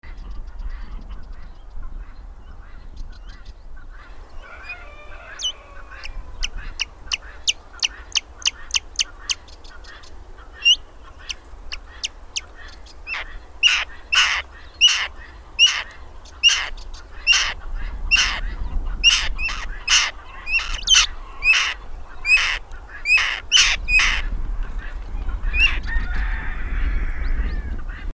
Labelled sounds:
Black-winged Kite (Elanus caeruleus)
- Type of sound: call, flight call
- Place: espartinas, sevilla, andalucía, Spain
- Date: 2017-01-07